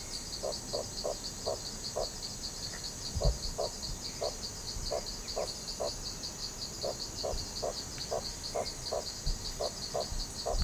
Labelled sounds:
Large-tailed Nightjar (Caprimulgus macrurus)
- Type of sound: call